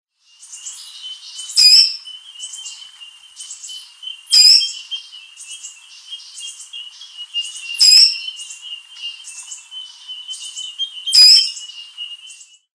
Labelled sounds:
Santa Marta Antpitta (Grallaria bangsi)
- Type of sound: song
- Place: Santa Marta Lorenzo road, Magdalena, Colombia
- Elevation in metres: 500
- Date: 1994-01-03 06:00
- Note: ID certainty 100%. (Archiv. tape 24 side A track 55 seq. A)